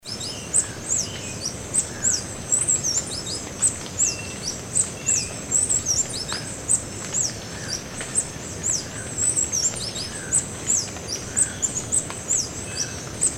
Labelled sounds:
Stripe-throated Hermit (Phaethornis striigularis)
- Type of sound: song
- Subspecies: subrufescens
- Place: Pichincha: Río Guaycuyacu, Ecuador
- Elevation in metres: 520
- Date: 2012-01-16
- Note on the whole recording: Lek. Birds singing less than 1 m from the ground. Orchard and wet forest